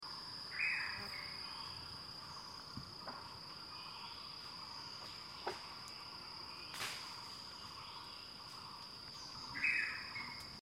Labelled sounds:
Blue Pitta (Hydrornis cyaneus)
- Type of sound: call
- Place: Kaeng Krachan National Park, Thailand
- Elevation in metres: 850
- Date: 2017-03-14 07:30